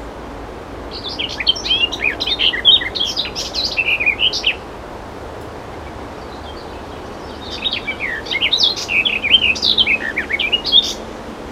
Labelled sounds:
Garden Warbler (Sylvia borin)
- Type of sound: song